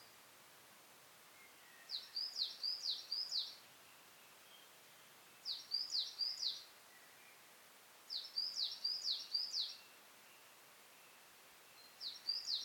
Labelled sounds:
Coal Tit (Periparus ater)
- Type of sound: song